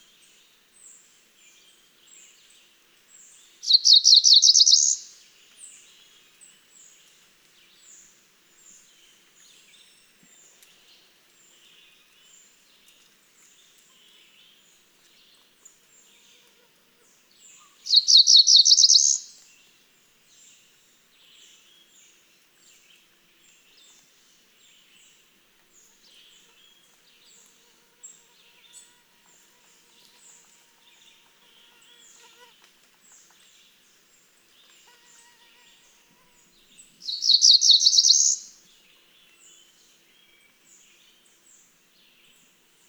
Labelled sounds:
Cerulean Warbler (Setophaga cerulea)
- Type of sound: song